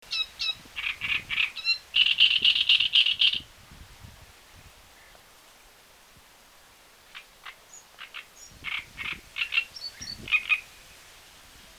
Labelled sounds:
Great Reed Warbler (Acrocephalus arundinaceus)
- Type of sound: song
- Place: Balatonlelle, Fonyódi, Somogy County, Hungary
- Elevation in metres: 10
- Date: 2018-05-21 13:00